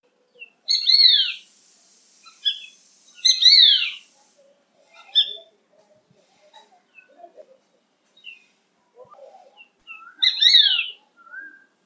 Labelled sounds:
Shikra (Accipiter badius)
- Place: CKBS, Kolkata, South 24 Parganas, West Bengal, India
- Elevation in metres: 10
- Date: 2020-03-14 10:00